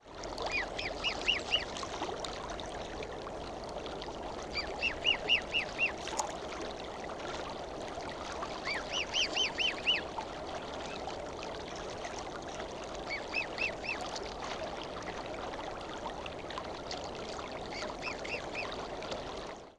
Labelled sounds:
Mute Swan (Cygnus olor)
- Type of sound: begging call
- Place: Blågrundsudden, Umeå, Västerbottens län, Sweden
- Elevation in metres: 0
- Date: 2019-10-14 10:30